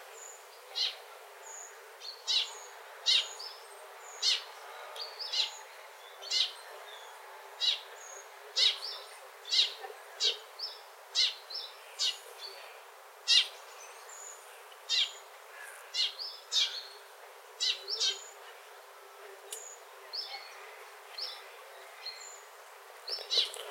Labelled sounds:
Eurasian Tree Sparrow (Passer montanus)
- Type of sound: call
- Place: Bobingen / Schwettinger -in Bayern, Germany
- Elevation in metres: 516
- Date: 2018-09-30